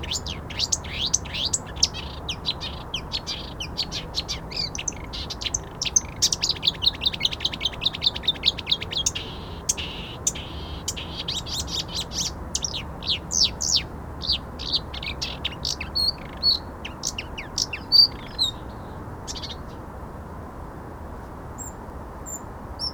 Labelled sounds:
Marsh Warbler (Acrocephalus palustris)
- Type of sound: song